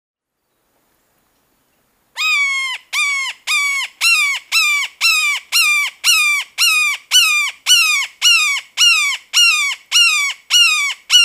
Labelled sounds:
Red-shouldered Hawk (Buteo lineatus)
- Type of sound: call
- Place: River Lakes Conservation Area near Viera, Brevard Co, Florida, United States
- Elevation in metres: 0
- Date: 2018-04-01 10:52
- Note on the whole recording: two perched above me in trees